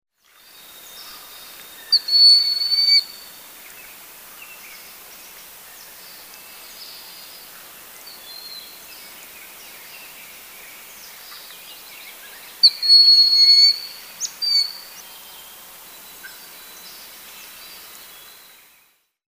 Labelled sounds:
Broad-winged Hawk (Buteo platypterus)
- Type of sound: call
- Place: Road 2182, Nicolet National Forest (north of Argonne), Wisconsin, United States
- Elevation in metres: 500
- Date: 2011-05-24 10:34